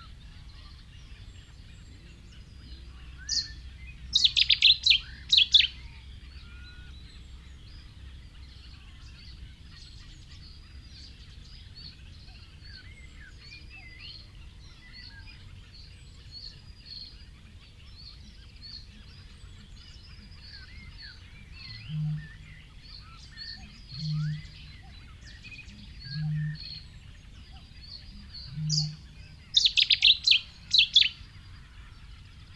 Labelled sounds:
Eurasian Bittern (Botaurus stellaris)
- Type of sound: song